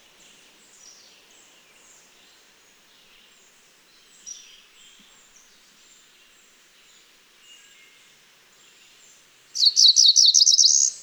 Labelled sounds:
Cerulean Warbler (Setophaga cerulea)
- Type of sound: song